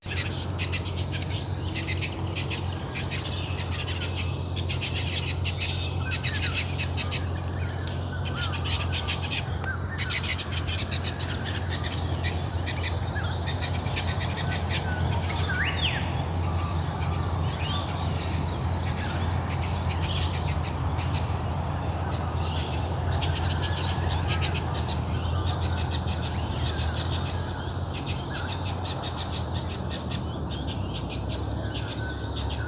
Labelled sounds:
Brown Honeyeater (Lichmera indistincta)
- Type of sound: call
- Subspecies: ocularis
- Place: Aspley, Brisbane City, Queensland, Australia
- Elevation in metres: 30
- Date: 2020-11-02 05:52